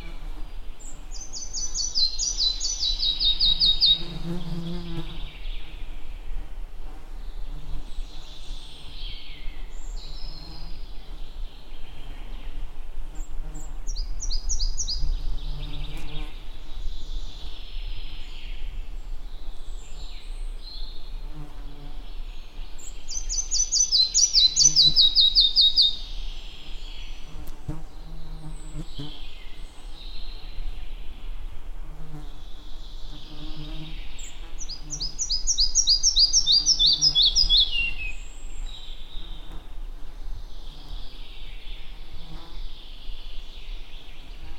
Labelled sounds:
Red-breasted Flycatcher (Ficedula parva)
- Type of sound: song